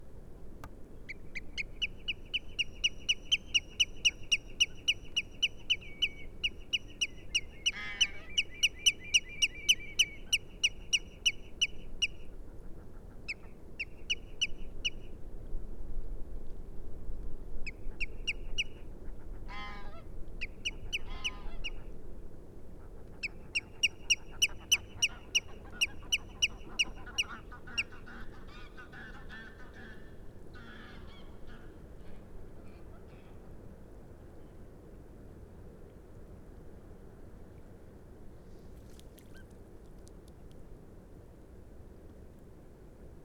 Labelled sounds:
Common Redshank (Tringa totanus)
- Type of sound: alarm call, call
- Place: Dervaig, Argyll and Bute, Scotland, United Kingdom
- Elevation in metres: 0
- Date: 2015-04-12 05:31